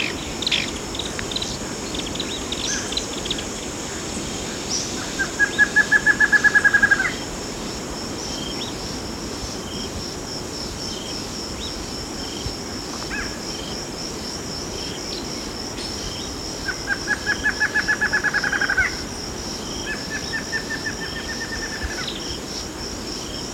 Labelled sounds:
Lined Antshrike (Thamnophilus tenuepunctatus)